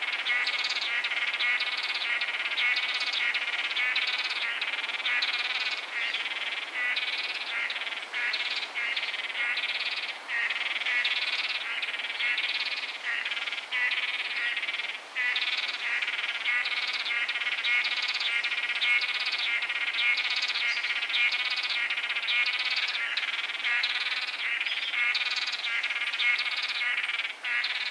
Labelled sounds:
Blue-backed Manakin (Chiroxiphia pareola)
- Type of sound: song